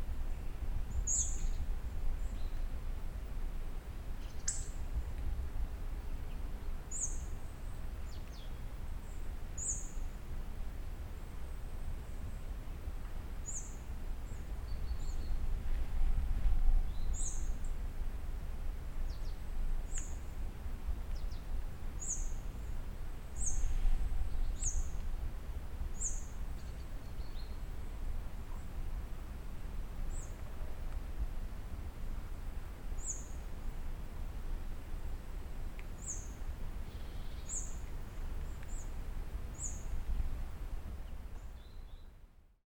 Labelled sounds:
Hawfinch (Coccothraustes coccothraustes)
- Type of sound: call